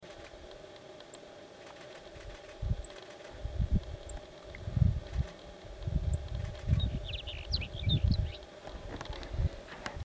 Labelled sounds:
Bell's Sparrow (Artemisiospiza belli)
- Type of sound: call, song
- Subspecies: canescens
- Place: Beaver Dam Slope, Washington County, Utah, United States
- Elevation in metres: 1100
- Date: 2017-01-28 10:30